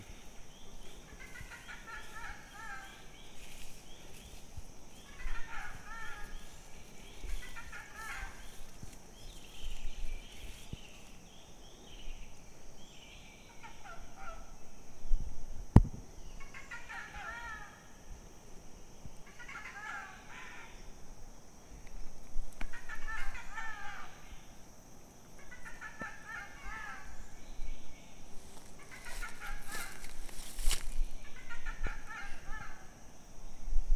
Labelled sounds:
Red-throated Caracara (Ibycter americanus)
- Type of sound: song
- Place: Villa Garzon Putumayo, Finca Jhony, Colombia
- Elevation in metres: 600
- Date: 2012-09-13